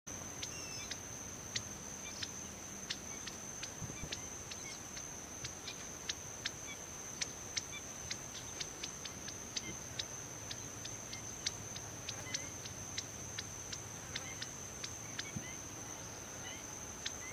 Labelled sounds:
Savi's Warbler (Locustella luscinioides)
- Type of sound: call
- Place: brazo del este, sevilla, andalucía, Spain
- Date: 2015-08-01